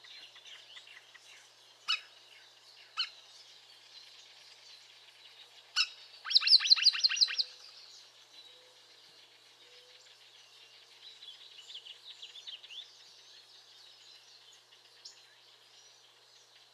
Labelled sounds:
Canyon Towhee (Melozone fusca)